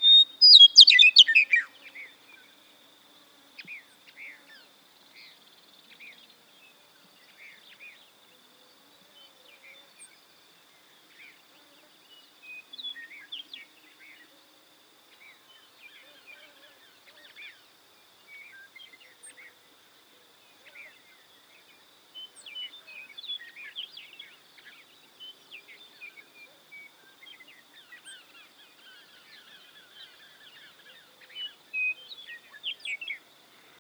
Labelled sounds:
Western Meadowlark (Sturnella neglecta)
- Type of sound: song